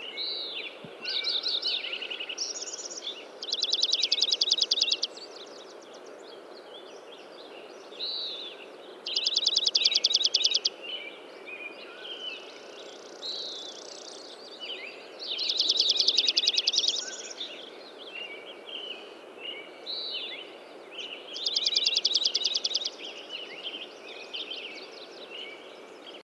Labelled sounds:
Dark-eyed Junco (Junco hyemalis)
- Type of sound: song